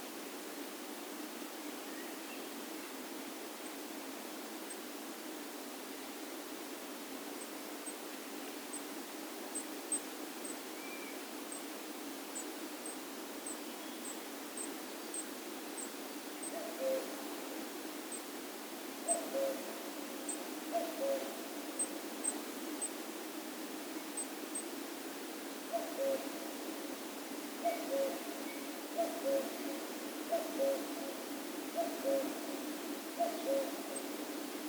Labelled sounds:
Common Cuckoo (Cuculus canorus)
- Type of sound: song